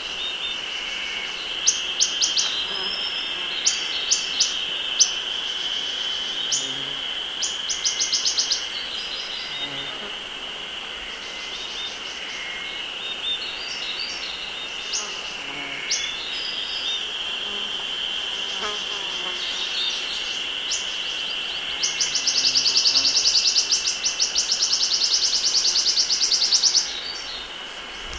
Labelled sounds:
Chinese Leaf Warbler (Phylloscopus yunnanensis)
- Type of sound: call